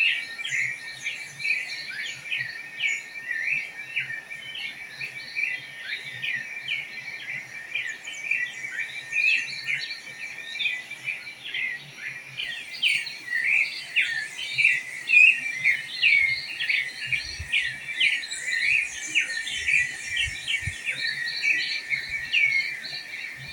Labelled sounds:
Clay-colored Thrush (Turdus grayi)
- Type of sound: song